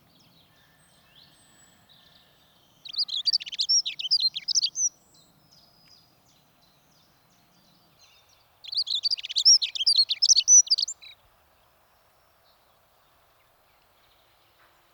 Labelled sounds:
Dunnock (Prunella modularis)
- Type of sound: song